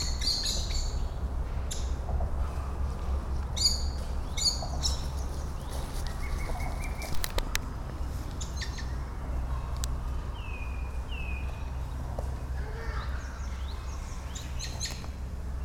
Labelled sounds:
Chinese Blackbird (Turdus mandarinus)
- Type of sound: song
- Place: Meitian Zhou, Wuyuan, Jiangxi Province, China
- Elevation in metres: 80
- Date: 2017-04-23 14:30